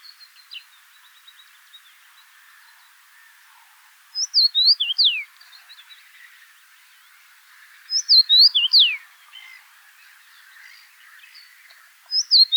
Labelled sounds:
Common Rosefinch (Carpodacus erythrinus)
- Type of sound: song